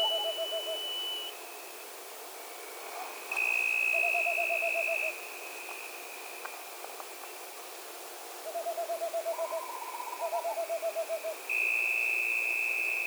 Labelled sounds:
White-throated Screech Owl (Megascops albogularis)
- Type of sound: song